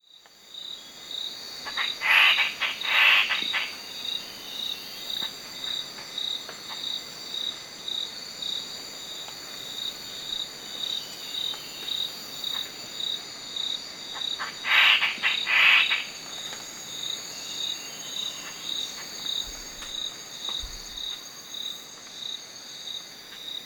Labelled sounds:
Fluffy-backed Tit-Babbler (Macronus ptilosus)
- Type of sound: call
- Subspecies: reclusus
- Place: Borneo Highlands Resort, Sarawak, Malaysia
- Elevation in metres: 950
- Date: 2018-06-28 08:14